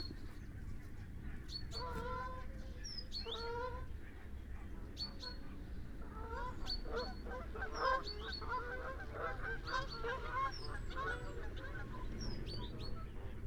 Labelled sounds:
Canada Goose (Branta canadensis)
- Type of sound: call, flight call
- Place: Caerlaverock WWT, Dumfriesshire, Scotland, United Kingdom
- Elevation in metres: 10
- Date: 2022-01-31 08:13